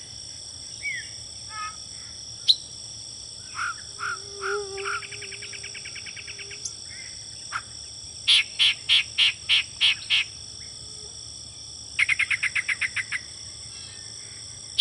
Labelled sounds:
Yellow-breasted Chat (Icteria virens)
- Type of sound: song